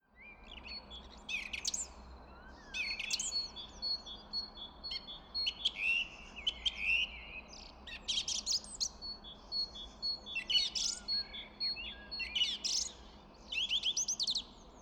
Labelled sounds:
Song Thrush (Turdus philomelos)
- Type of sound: song
- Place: Warszawa, Warszawa, mazowieckie, Poland
- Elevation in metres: 80
- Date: 2020-04-05 05:30